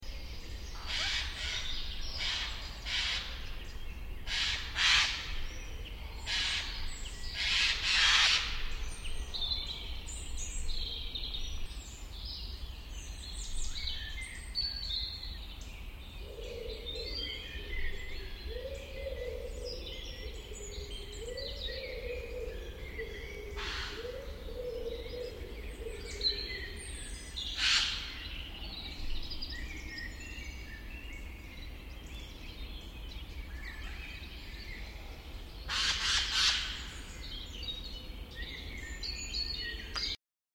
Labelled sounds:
Eurasian Jay (Garrulus glandarius)
- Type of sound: call
- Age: adult
- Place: Vaux-en-Bugey, Ain, Auvergne-Rhône-Alpes, France
- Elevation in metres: 600
- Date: 2020-03-17 08:30